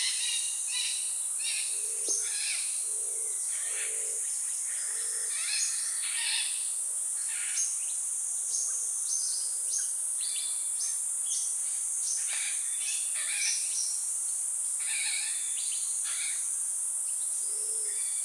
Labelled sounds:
Long-tailed Parakeet (Psittacula longicauda)